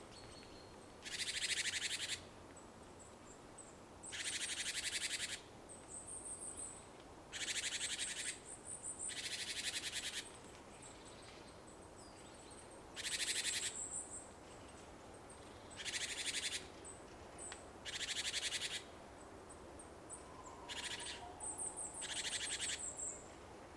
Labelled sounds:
Great Tit (Parus major)
- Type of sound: call
- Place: Gmina Rydzyna (near Kąkolewo), leszczyński, Greater Poland Voivodeship, Poland
- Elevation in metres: 130
- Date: 2021-11-11 08:45